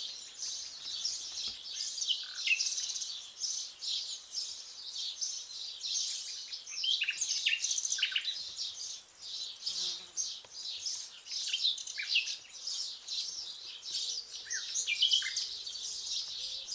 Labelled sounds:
House Sparrow (Passer domesticus)